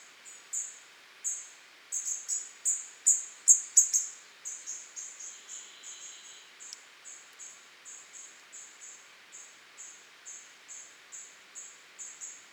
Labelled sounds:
Hawfinch (Coccothraustes coccothraustes)
- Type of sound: call